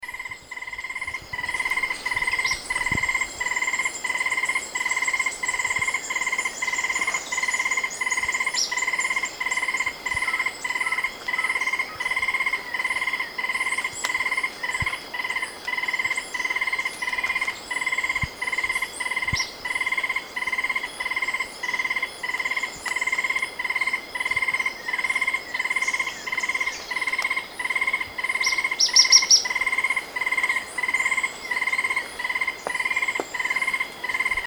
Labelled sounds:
Tatama Tapaculo (Scytalopus alvarezlopezi)
- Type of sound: song
- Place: RNA Las Tangaras, Choco, Colombia
- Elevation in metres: 750
- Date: 2016-07-19 09:00